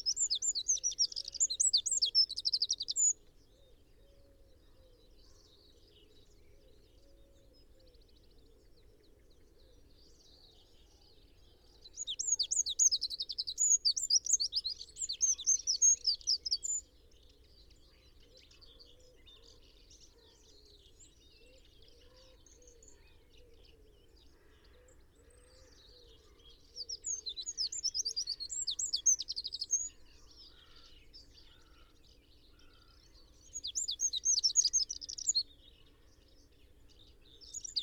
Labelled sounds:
Eurasian Wren (Troglodytes troglodytes)
- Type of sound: song